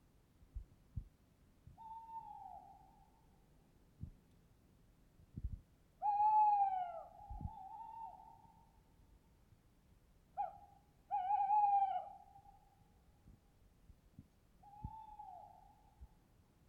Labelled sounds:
Tawny Owl (Strix aluco)
- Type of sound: song
- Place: Cochem-Zell (near Kail), Rhineland-Palatinate, Germany
- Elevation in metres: 340
- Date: 2023-02-21 21:30